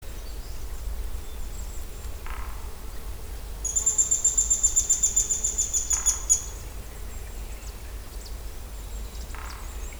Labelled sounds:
Japanese Pygmy Woodpecker (Yungipicus kizuki)
- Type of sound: drumming, song
- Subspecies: permutatus
- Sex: male
- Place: Mikhaylovskiy rayon, Primorskiy kray, Russian Federation
- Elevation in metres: 260
- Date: 2015-04-29 09:30